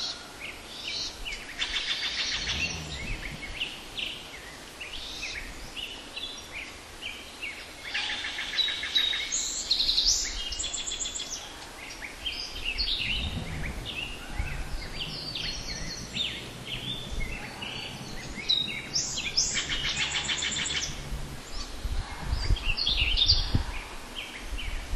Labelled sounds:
Warbling Vireo (Vireo gilvus)